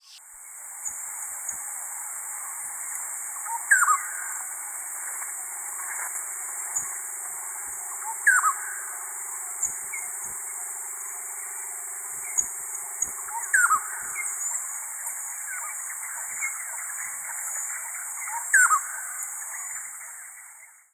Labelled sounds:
Black-hooded Oriole (Oriolus xanthornus)
- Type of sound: call
- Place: Meppayur, Kozhikode, Kerala, India
- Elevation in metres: 30
- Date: 2019-09-10 10:00